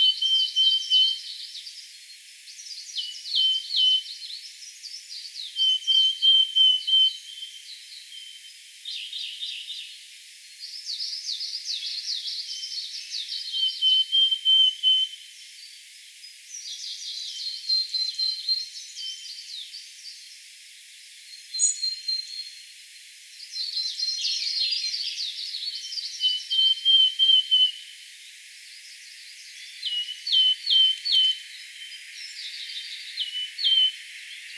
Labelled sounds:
Willow Tit (Poecile montanus)
- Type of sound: song